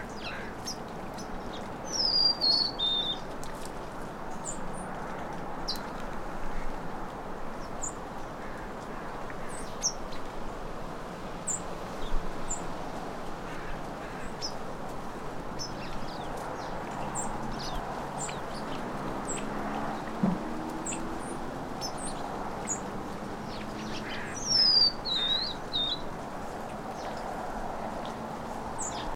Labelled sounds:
Golden-crowned Sparrow (Zonotrichia atricapilla)
- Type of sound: call